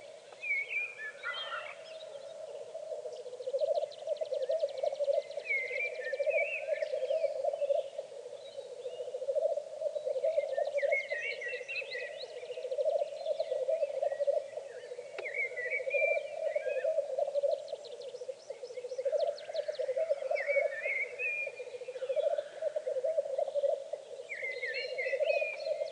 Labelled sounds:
Black Grouse (Lyrurus tetrix)
- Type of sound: song